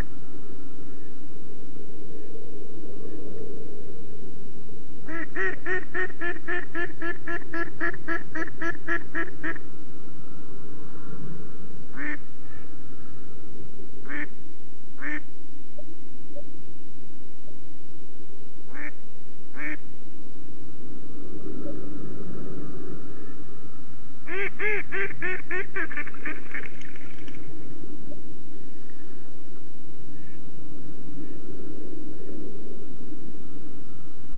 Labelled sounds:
Mallard (Anas platyrhynchos)
- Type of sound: call